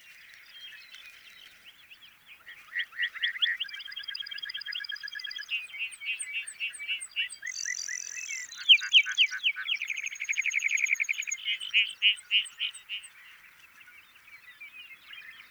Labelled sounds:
Lark Bunting (Calamospiza melanocorys)
- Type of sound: song